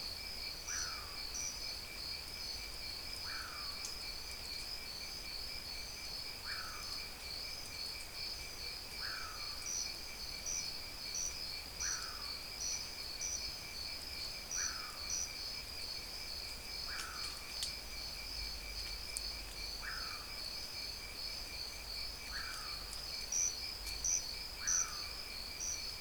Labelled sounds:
Ocellated Poorwill (Nyctiphrynus ocellatus)
- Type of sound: song